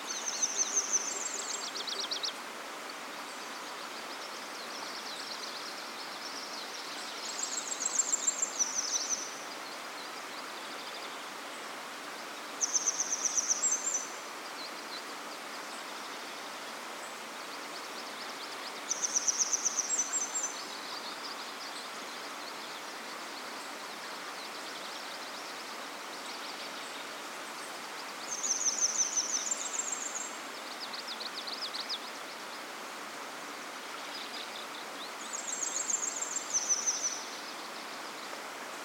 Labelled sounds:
Grey Wagtail (Motacilla cinerea)
- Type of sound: song